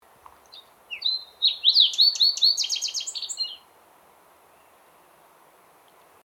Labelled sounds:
Thick-billed Fox Sparrow (Passerella megarhyncha)
- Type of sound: song
- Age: adult
- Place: Sierra Nevada (near Truckee), Nevada County, California, United States
- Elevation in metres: 1900
- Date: 2021-07-13 10:00
- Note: About 10m away in willow riparian area within coniferous forest